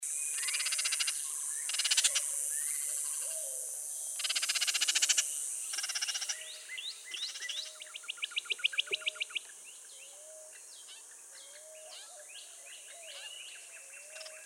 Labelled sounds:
Streak-backed Oriole (Icterus pustulatus)
- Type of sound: call
- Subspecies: microstictus
- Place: Arroyo Uvalama, Álamos, Sonora, Mexico
- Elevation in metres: 400
- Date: 2018-07-19 07:55